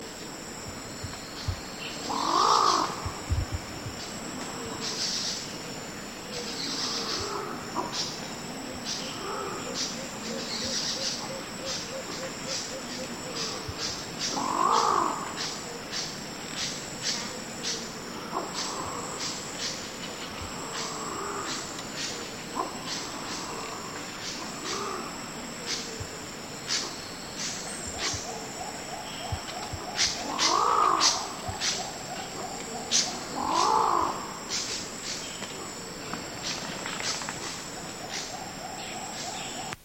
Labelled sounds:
Elegant Imperial Pigeon (Ducula concinna)
- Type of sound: song
- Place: Kai Besar, Indonesia
- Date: 1998-03-24
- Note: Previously published on AVoCet as AV5075. Certainty: 100%. ID determined by: not specifically indicated; recordist normally sees birds recorded and indicates if any question. GPS: Estimate from Google Earth. Habitat: in quite good regenerating forest, edge of primary